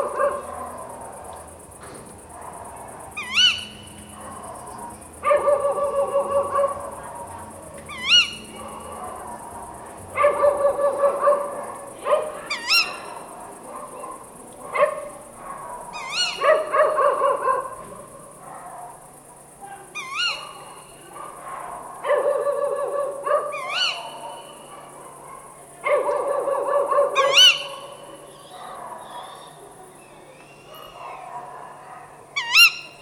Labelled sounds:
Tawny Owl (Strix aluco)
- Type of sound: call